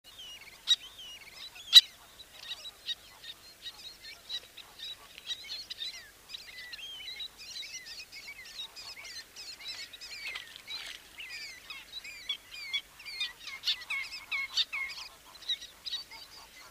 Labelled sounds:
Little Tern (Sternula albifrons)
- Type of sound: begging call, flight call
- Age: juvenile
- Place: salinas de bonanza, sanlúcar de barrameda, cádiz, andalucía, Spain
- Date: 2016-08-07